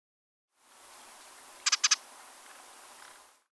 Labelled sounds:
Ruby-crowned Kinglet (Corthylio calendula)
- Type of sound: call
- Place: Mount Laguna area, Cleveland National Forest, San Diego County, California, United States
- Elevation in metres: 1800
- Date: 2012-10-30 08:33